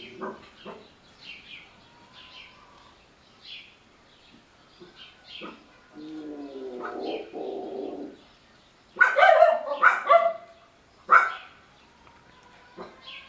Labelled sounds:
Common Wood Pigeon (Columba palumbus)
- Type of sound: subsong